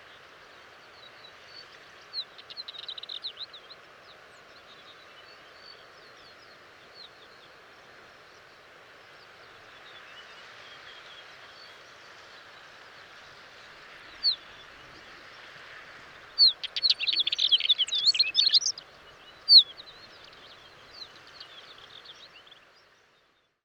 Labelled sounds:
Northern Wheatear (Oenanthe oenanthe)